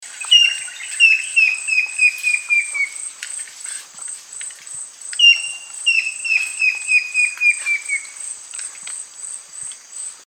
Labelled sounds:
Blue-breasted Kingfisher (Halcyon malimbica)
- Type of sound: song
- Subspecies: forbesi
- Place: Kalakpa Forest (HQ), Ghana
- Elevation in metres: 80
- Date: 2016-04-18